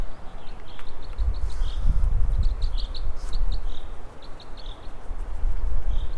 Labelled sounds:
Red Crossbill (Loxia curvirostra)
- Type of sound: call, song
- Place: Ceillac, Hautes-Alpes, Provence-Alpes-Côte d'Azur, France
- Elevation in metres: 1700
- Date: 2019-07-12 08:30